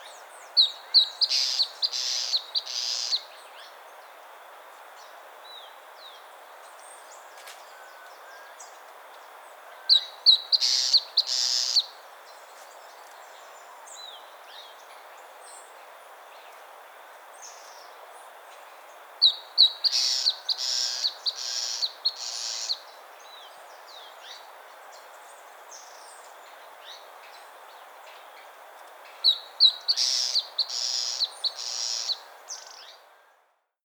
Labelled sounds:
Streak-headed Antbird (Drymophila striaticeps)
- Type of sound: song
- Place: El Silencio-El Rancho, Cañón del Combeima, Ibagué, Tolima, Colombia
- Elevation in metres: 3000
- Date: 2020-08-16 09:00